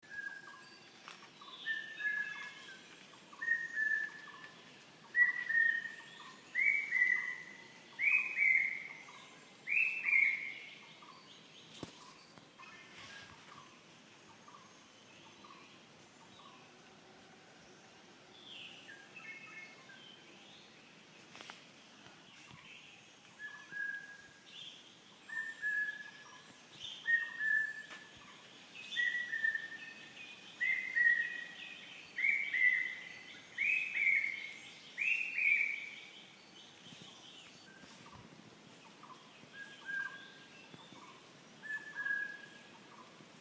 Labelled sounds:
Dark Hawk-Cuckoo (Hierococcyx bocki)
- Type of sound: call, song
- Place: Bukit Fraser, Raub, Pahang, Malaysia
- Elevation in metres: 1200
- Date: 2014-02-24 08:00
- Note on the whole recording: Thanks to xeno canto members we now have an ID on this bird. A Dark hawk-cuckoo :)